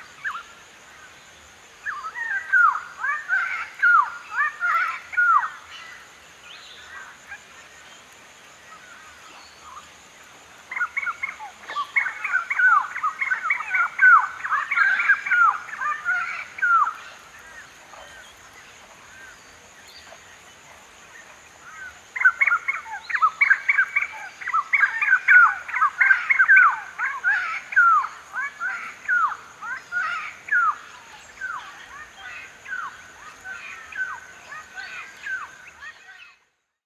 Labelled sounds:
Little Friarbird (Philemon citreogularis)
- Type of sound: song